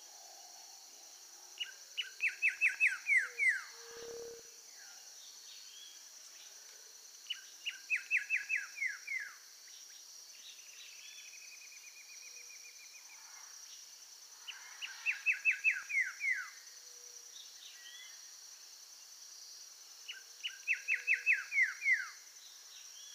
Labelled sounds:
Blue-grey Saltator (Saltator coerulescens)